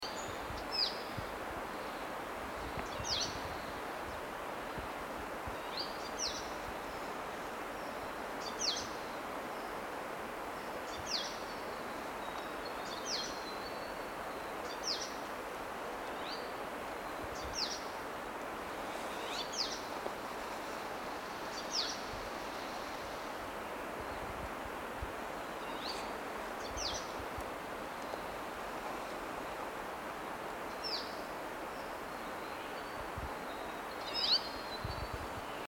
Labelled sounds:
Blue-capped Ifrit (Ifrita kowaldi)
- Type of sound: call
- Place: "Ambua Lodge" area, Southern Highlands Province, Papua New Guinea
- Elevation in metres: 2440
- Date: 1996-08-10
- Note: Reference: NG4: 1:03:50-1:04:30